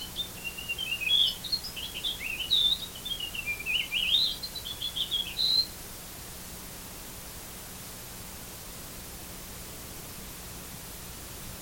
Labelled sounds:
Russet-crowned Warbler (Myiothlypis coronata)
- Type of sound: song